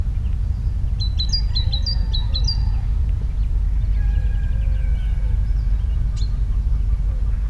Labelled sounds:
Great Tit (Parus major)
- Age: adult
- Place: Baix Llobregat (near Sant Boi de Llobregat), Barcelona, Catalunya, Spain
- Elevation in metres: 70
- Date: 2020-02-02 08:00